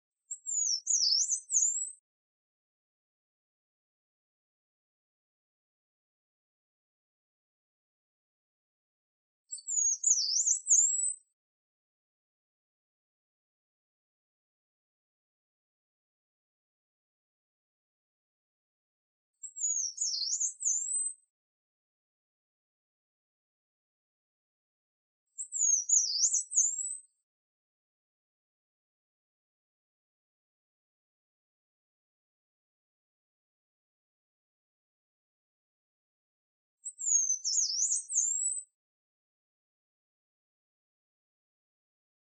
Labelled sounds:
Yellow-browed Warbler (Phylloscopus inornatus)
- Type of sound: song